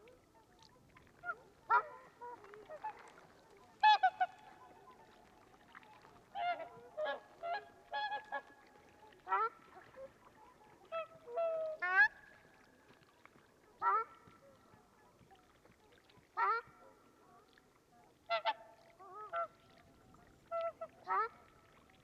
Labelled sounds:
Whooper Swan (Cygnus cygnus)
- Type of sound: song